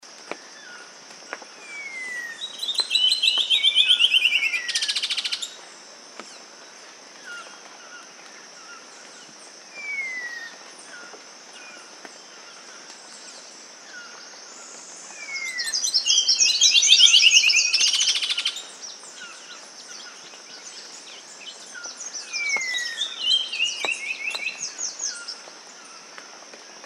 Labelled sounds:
Black-winged Saltator (Saltator atripennis)
- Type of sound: call, song
- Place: ca 6.5 km east of Guallabillas, northwest Pichincha, Ecuador
- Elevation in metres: 900
- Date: 2009-06-03 09:12
- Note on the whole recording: I think there were three different individuals vocalizing together. Two birds singing at the same time in a complicated jumble. The downward 'yeeer' is a call